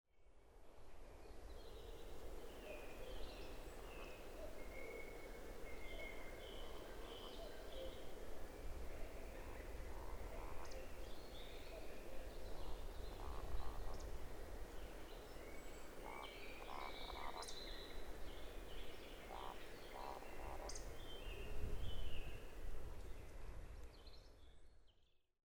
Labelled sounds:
Eurasian Woodcock (Scolopax rusticola)
- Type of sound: flight call, song
- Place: Väike-Nõmmküla / Persåker, Lääne-Nigula Parish, Lääne maakond, Estonia
- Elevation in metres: 20
- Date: 2019-05-13 22:02